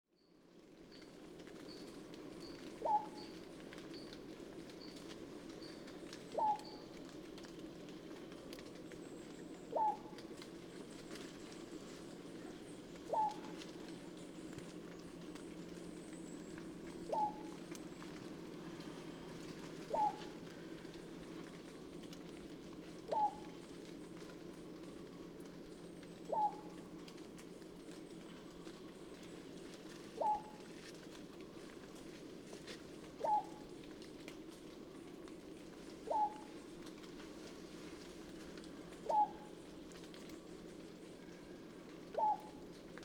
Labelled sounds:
Rufous-headed Ground Roller (Atelornis crossleyi)
- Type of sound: song
- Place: Ranomafana trail, Ranomafana NP, Fianarantsoa Prov., Madagascar
- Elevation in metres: 1000
- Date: 2015-11-02 06:29